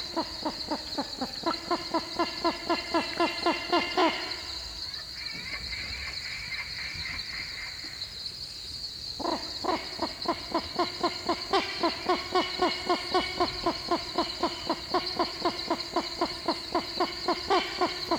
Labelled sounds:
Raja Shelduck (Radjah radjah)
- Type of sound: call